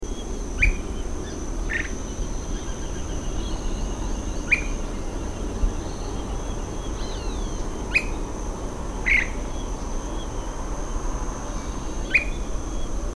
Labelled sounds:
Brown-crested Flycatcher (Myiarchus tyrannulus)
- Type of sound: call, song
- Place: Minatitlan, refineria de SAnta Alejandrina, Veracruz, Mexico
- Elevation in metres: 40
- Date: 2013-05-29 09:30